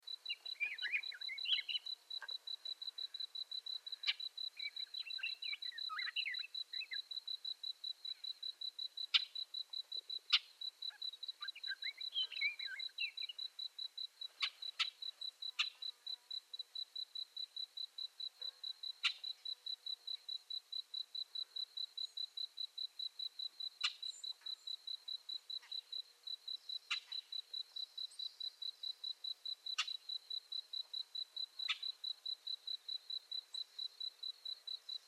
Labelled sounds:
Scott's Oriole (Icterus parisorum)
- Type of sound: call, subsong
- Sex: male
- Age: adult
- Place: Leslie Canyon National Wildlife Refuge, Cochise County, Arizona, United States
- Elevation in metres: 1400
- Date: 2020-09-01 05:55
- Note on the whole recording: subadult male subsong; a bird with a dark hood; at the end on an agave stalk, but most of the time down in desert scrub